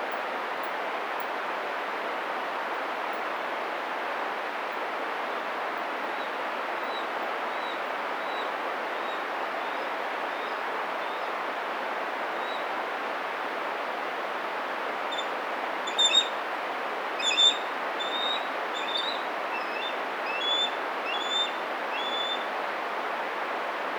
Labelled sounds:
Harris's Hawk (Parabuteo unicinctus)